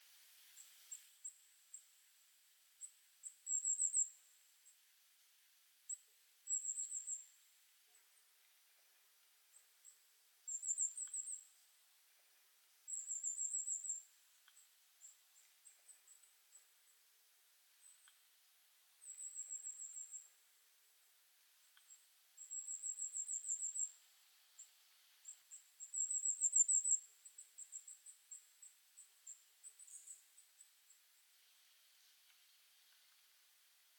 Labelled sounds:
Goldcrest (Regulus regulus)
- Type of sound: call
- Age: adult
- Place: Haiwan Forest Park, Fengxian, Shanghai, China
- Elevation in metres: 0
- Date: 2023-11-18 12:29
- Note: 小群游荡于柳杉林